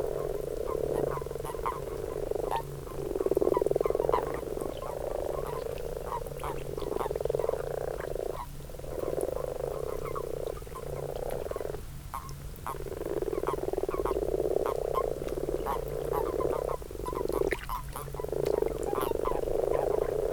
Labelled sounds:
Common Frog (Rana temporaria)
- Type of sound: advertisement call